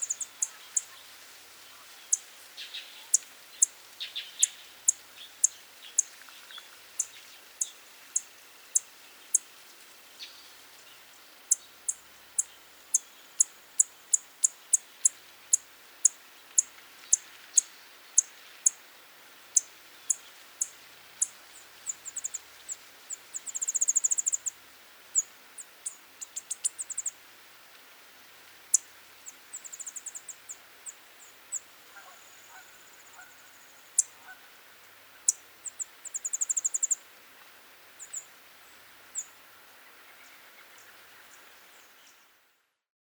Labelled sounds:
Field Sparrow (Spizella pusilla)
- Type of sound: call